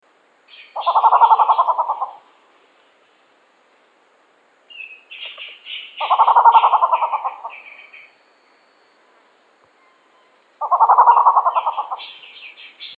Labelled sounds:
Grey Peacock-Pheasant (Polyplectron bicalcaratum)
- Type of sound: song
- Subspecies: bicalcaratum
- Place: Kaeng Krachan National Park, Thailand
- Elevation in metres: 360
- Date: 2012-03-12